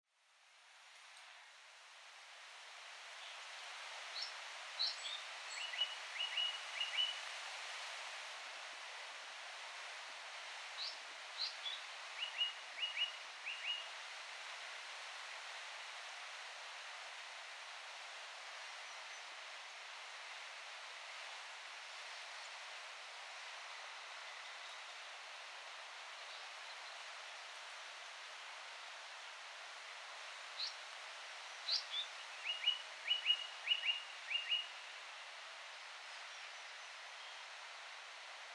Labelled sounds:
Amur Paradise Flycatcher (Terpsiphone incei)
- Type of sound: call, song
- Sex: male
- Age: adult
- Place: Cape Nanhui, China
- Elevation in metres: 0
- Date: 2020-05-13 13:00